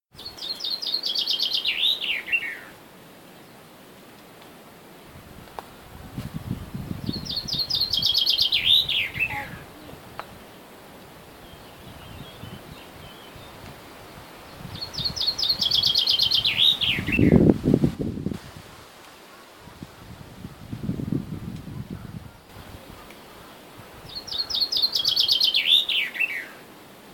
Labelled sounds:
Common Chaffinch (Fringilla coelebs)
- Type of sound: song
- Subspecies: moreletti
- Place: Flores, Açores, Portugal
- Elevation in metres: 170
- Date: 2016-07-04 12:30